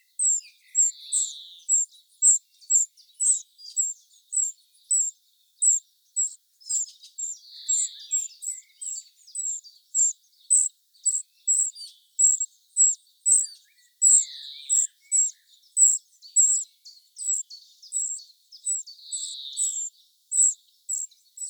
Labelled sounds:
Eurasian Wren (Troglodytes troglodytes)